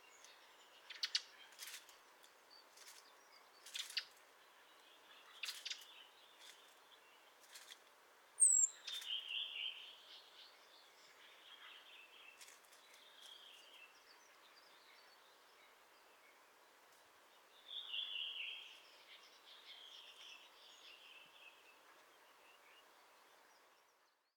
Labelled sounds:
Redwing (Turdus iliacus)